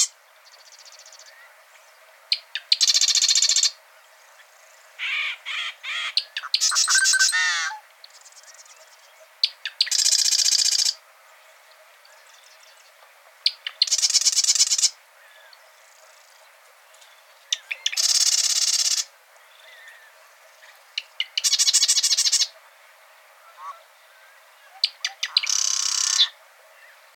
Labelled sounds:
Marsh Wren (Cistothorus palustris)
- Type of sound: song